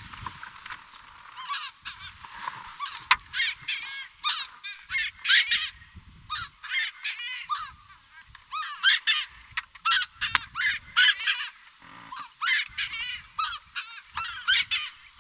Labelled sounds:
Giant Wood Rail (Aramides ypecaha)
- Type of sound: song